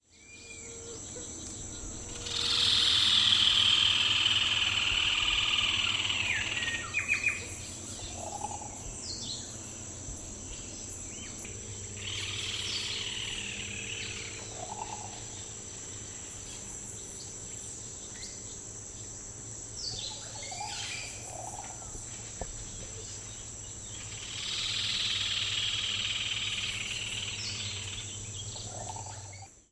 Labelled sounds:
White-throated Crake (Laterallus albigularis)
- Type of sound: call
- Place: La Selva biological station, Heredia, Costa Rica
- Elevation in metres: 40
- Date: 2015-07-14 07:00
- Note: Marsh edge at entrance to La Selva. Seen (two birds)